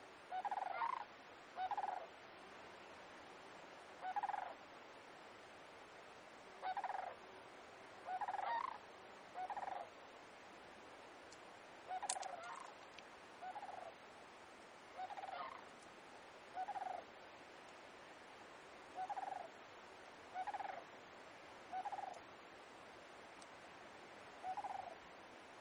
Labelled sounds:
Sandhill Crane (Antigone canadensis)
- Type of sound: call